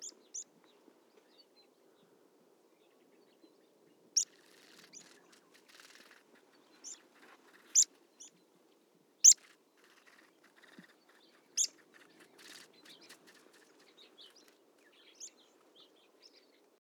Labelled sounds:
Water Pipit (Anthus spinoletta)
- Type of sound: flight call
- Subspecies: blakistoni
- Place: Bayankhongorijn Khukh Nuur, Mongolia
- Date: 2013-05-31